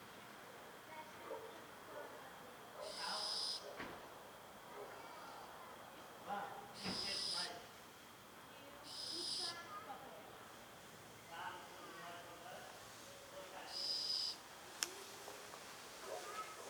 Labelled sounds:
Western Barn Owl (Tyto alba)